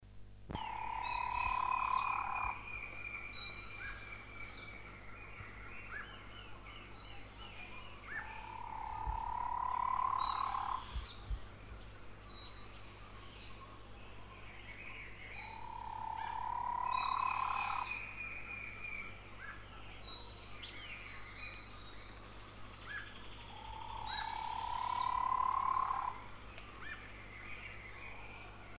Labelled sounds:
White-breasted Tapaculo (Eleoscytalopus indigoticus)
- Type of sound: song
- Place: Caraça Park, Minais Gereis, Brazil
- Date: 2006-09-30 11:00